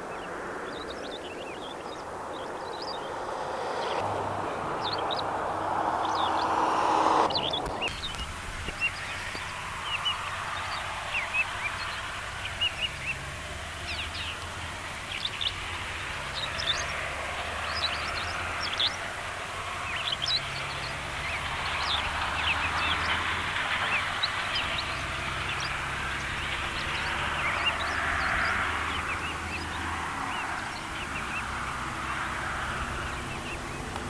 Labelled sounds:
Tibetan Lark (Melanocorypha maxima)
- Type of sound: call, song
- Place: Er La pass, Qinghai, China
- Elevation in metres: 4300
- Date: 2014-07-06 09:30
- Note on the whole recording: filtered for road noise